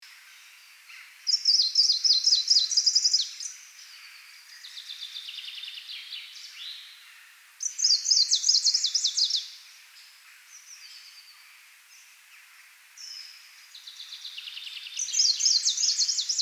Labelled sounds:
Greenish Warbler (Phylloscopus trochiloides)
- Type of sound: song
- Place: Alphen aan den Rijn, Burg. Visserpark., Netherlands
- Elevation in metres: 1
- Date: 2011-06-26 6:30